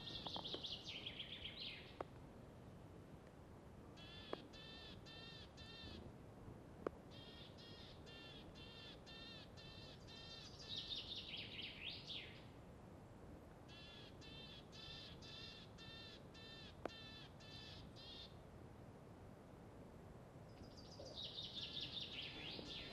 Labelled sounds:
Willow Tit (Poecile montanus)
- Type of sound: call
- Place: Myslivka, Dolyns'kyi district, Ivano-Frankivsk Oblast, Ukraine
- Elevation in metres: 1300
- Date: 2023-04-29 12:00